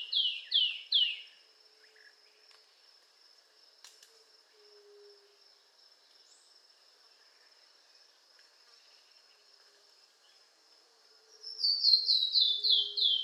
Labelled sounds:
Canyon Wren (Catherpes mexicanus)